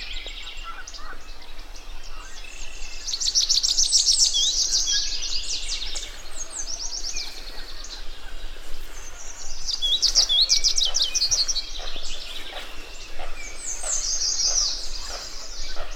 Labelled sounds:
American Goldfinch (Spinus tristis)
- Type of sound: song